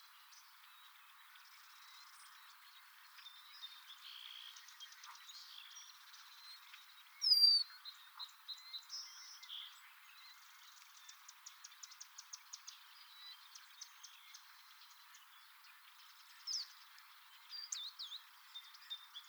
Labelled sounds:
Brown-headed Cowbird (Molothrus ater)
- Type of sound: call